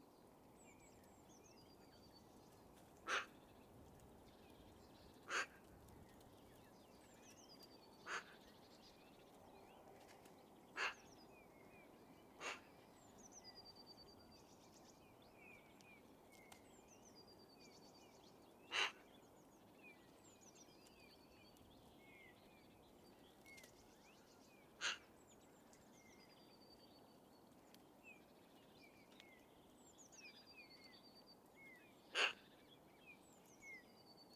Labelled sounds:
Eurasian Magpie (Pica pica)